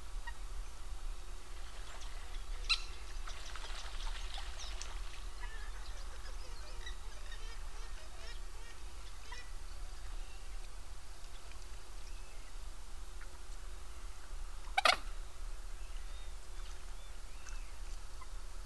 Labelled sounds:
Common Moorhen (Gallinula chloropus)
- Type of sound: call